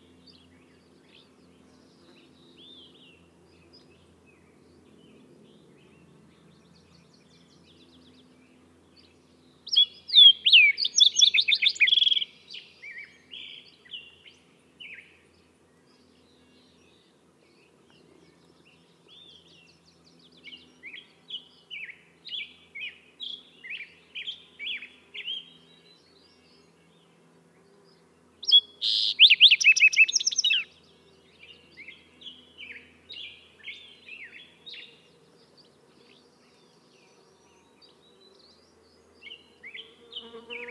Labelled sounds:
Thick-billed Fox Sparrow (Passerella megarhyncha)
- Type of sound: song